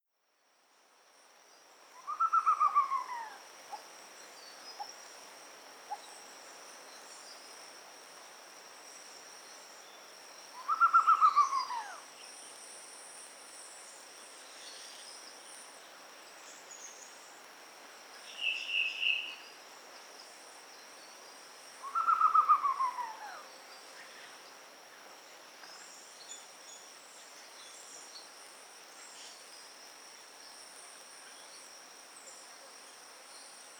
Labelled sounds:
Philippine Trogon (Harpactes ardens)
- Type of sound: song
- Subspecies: ardens
- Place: Mount Apo National Park, Mindanao, Philippines
- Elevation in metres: 1280
- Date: 1985-03-23 08:00